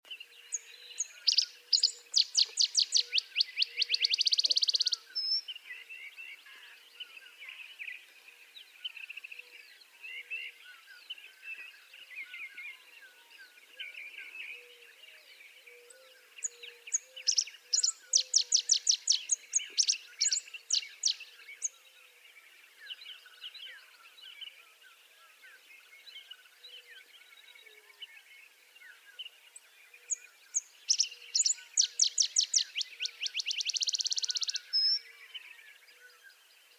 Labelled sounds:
Botteri's Sparrow (Peucaea botterii)
- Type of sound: dawn song
- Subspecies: arizonae
- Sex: male
- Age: adult
- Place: Leslie Canyon National Wildlife Refuge, Cochise County, Arizona, United States
- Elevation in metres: 1400
- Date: 2020-06-01 04:45
- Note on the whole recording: not seen; singing from grassland with scattered mesquites on a gentle slope; interval shortened at 1:48 by 30 seconds